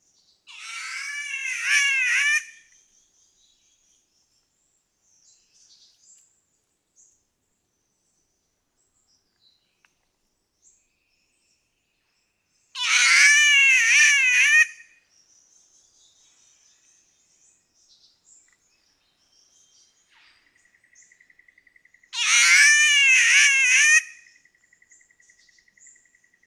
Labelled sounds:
Green Catbird (Ailuroedus crassirostris)
- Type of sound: song